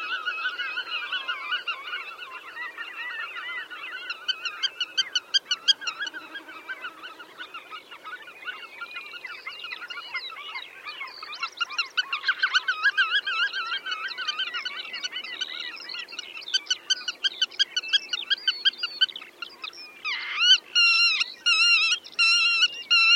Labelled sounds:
Black-tailed Godwit (Limosa limosa)
- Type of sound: song